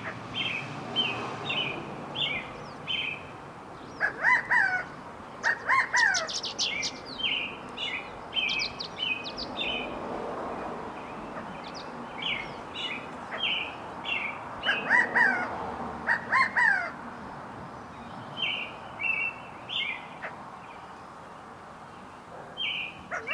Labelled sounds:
California Quail (Callipepla californica)
- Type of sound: song